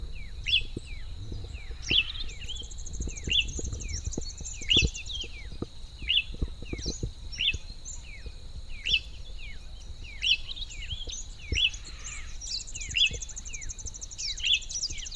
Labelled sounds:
Miombo Wren-Warbler (Calamonastes undosus)
- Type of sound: song
- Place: Kasama, Northern Province, Zambia
- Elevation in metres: 1300
- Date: 2016-03-28 07:30
- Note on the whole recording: Singing from dense vegetation in degraded miombo woodland